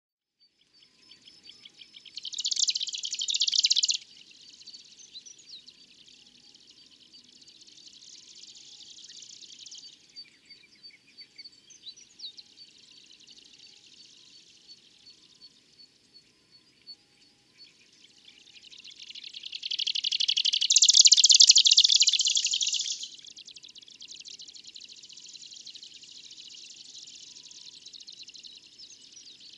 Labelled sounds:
Marsh Grassbird (Helopsaltes pryeri)
- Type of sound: song
- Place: Tonegawa, Chiba Prefecture, Japan
- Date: 2015-05-16 14:00